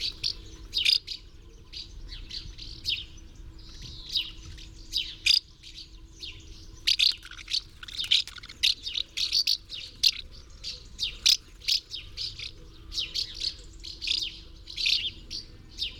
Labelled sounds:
Common House Martin (Delichon urbicum)
- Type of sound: call, flight call
- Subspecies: urbicum
- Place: Ryedale District (near Helperthorpe), North Yorkshire, England, United Kingdom
- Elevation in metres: 80
- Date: 2007-08-03
- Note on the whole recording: House martin calls ... not filtered ... parabolic ... background noise ... recorded early morning ... recorded close to nest site